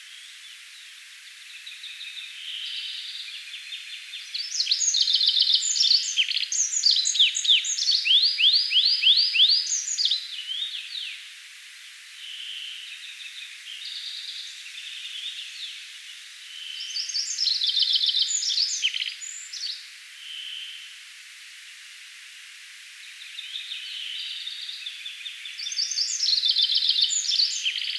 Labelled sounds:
Olive-backed Pipit (Anthus hodgsoni)
- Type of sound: song